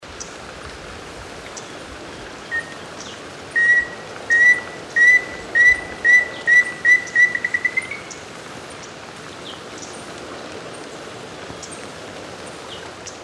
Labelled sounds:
Chestnut-naped Antpitta (Grallaria nuchalis)
- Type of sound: song
- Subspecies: nuchalis
- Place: Zamora-Chinchipe: Río Isimanchi at 2940 m, Ecuador
- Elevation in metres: 2940
- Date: 2003-02-11 06:55